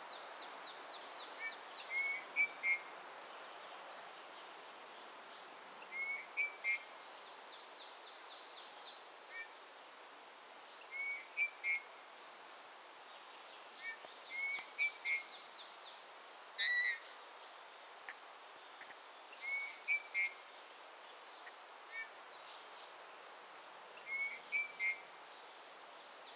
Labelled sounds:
Eurasian Bullfinch (Pyrrhula pyrrhula)